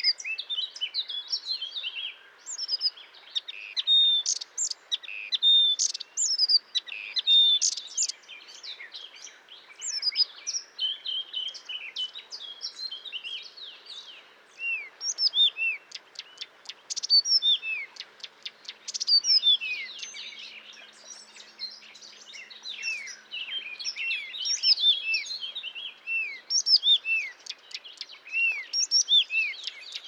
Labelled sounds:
Blyth's Reed Warbler (Acrocephalus dumetorum)
- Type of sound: song